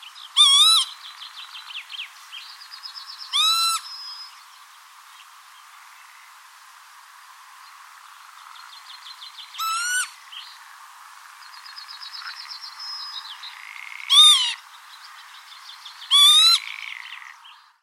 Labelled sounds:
Northern Lapwing (Vanellus vanellus)
- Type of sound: call
- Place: Erp - Leigraaf, Netherlands
- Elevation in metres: 10
- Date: 2013-06-18 07:22